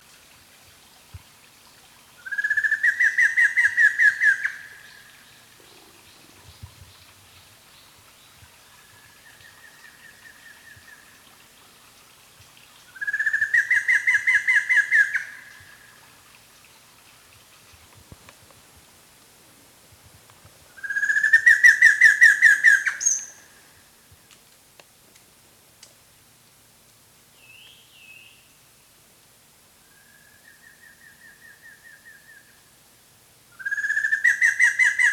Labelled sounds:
Giant Antshrike (Batara cinerea)
- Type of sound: ID certainty 100%. (Archiv. tape 331 side A track 48 seq. A)